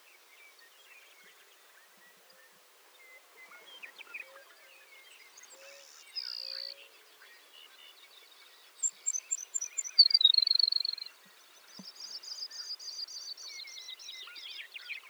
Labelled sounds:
Baird's Sparrow (Centronyx bairdii)
- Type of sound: song